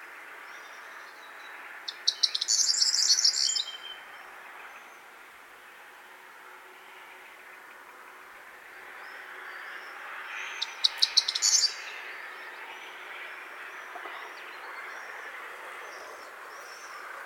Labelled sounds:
Corn Bunting (Emberiza calandra)
- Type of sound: song